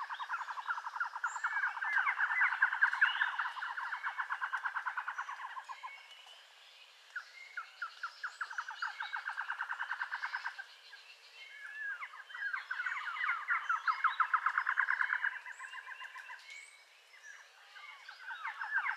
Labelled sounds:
Citreoline Trogon (Trogon citreolus)